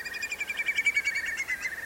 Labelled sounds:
Eurasian Whimbrel (Numenius phaeopus)
- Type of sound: call
- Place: PN Ria Formosa--Quinta do Lago--Salinas, Portugal
- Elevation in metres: 0
- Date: 2022-08-26 07:51